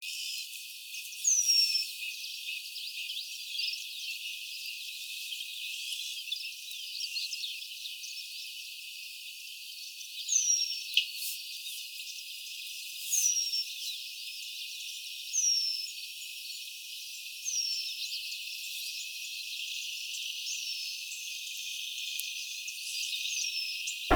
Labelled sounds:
Eurasian Penduline Tit (Remiz pendulinus)
- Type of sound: call
- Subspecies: pendulinus
- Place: Novocheboksarsk, gorod Novocheboksarsk, Chuvashia, Russian Federation
- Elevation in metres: 80
- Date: 2014-06-27 09:30